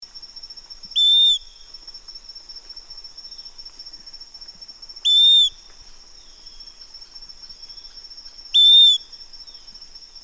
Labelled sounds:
Western Wood Pewee (Contopus sordidulus)
- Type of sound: call
- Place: Wildsumaco, 5km NW Guagua Sumaco, Napo, Ecuador
- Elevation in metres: 1300
- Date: 2011-01-27 17:00